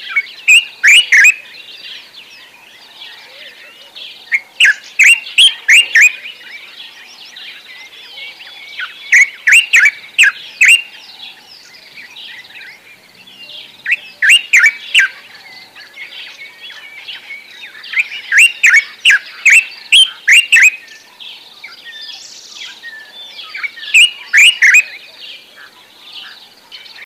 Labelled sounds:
Dark-capped Bulbul (Pycnonotus tricolor)
- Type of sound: song